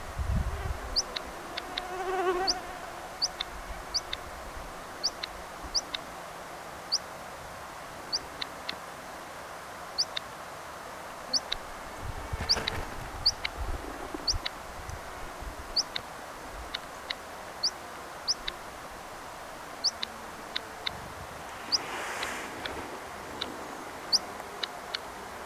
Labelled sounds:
Bluethroat (Luscinia svecica)
- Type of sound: alarm call